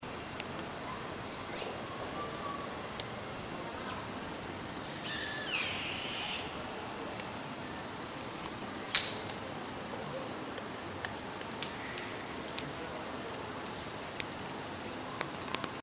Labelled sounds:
Yellow-headed Caracara (Milvago chimachima)
- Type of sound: call, song
- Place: Medellín, Medellín, Antioquia, Colombia
- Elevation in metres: 1632
- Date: 2017-01-01 16:30
- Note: Saw a pair of Milvago chimachima at the top of a big tree (Ficus benjamina) in the afternoon. Some wind, ambient and branches falling noises during the recording